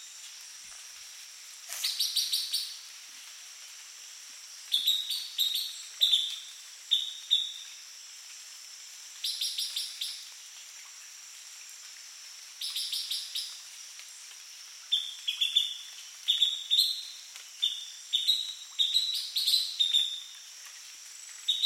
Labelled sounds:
Chestnut-rumped Woodcreeper (Xiphorhynchus pardalotus)
- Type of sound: call